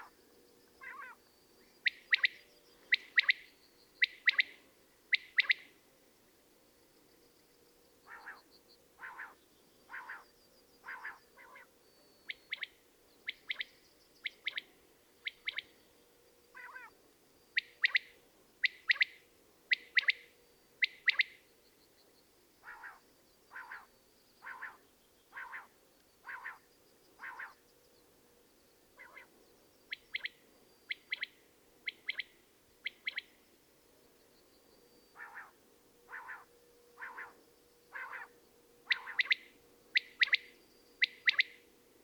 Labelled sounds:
Common Quail (Coturnix coturnix)